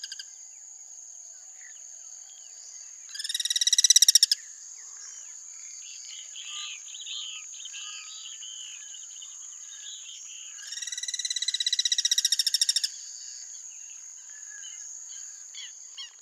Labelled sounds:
Guira Cuckoo (Guira guira)